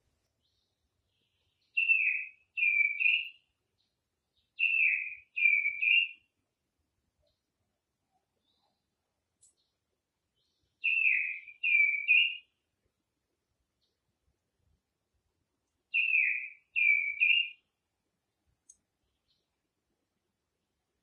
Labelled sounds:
African Emerald Cuckoo (Chrysococcyx cupreus)
- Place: Greater Plettenberg Bay, South Cape DC, Western Cape, South Africa
- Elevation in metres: 20
- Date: 2020-08-23 12:00
- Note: sounds like Chorister Robin-Chat??